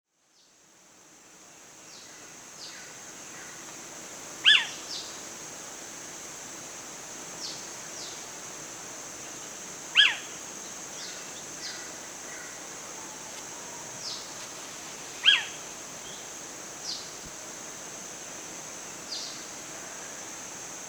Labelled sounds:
Hooded Pitta (Pitta sordida)
- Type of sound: alarm call
- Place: Danum Valley, Sabah, Borneo, Malaysia
- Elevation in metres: 240